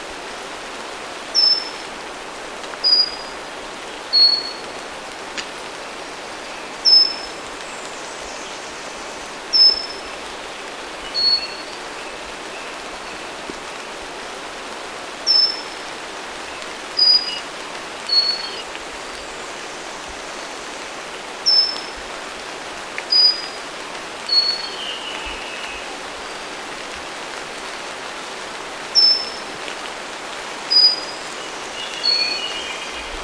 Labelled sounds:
Pygmy Cupwing (Pnoepyga pusilla)
- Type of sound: song
- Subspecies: pusilla
- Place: Jiuzhaigou, China
- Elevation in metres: 2300
- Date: 2015-05-30 16:00